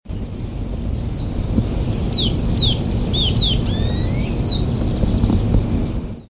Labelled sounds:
Sayaca Tanager (Thraupis sayaca)
- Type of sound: song
- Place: Hotel Donati, Itatiaia NP, Rio de Janeiro state, Brazil
- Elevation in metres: 950